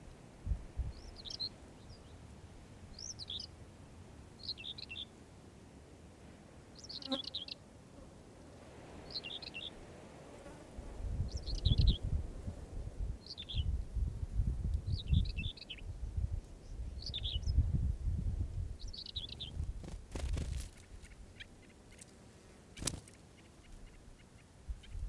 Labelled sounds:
Common Whitethroat (Curruca communis)
- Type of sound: song
- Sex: male
- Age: adult
- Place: Arrondissement de Castellane (near Demandolx), Alpes-de-Haute-Provence, Provence-Alpes-Côte d'Azur, France
- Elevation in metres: 1700
- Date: 2022-05-13 11:59